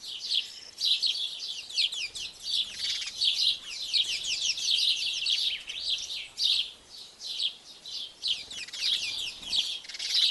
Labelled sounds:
House Sparrow (Passer domesticus)